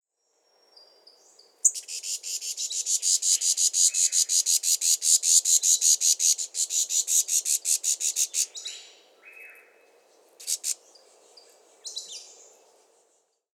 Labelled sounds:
Tasmanian Scrubwren (Sericornis humilis)
- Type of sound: call
- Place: Ida Bay, Huon Valley Council, Tasmania, Australia
- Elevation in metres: 40
- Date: 2020-11-18 09:30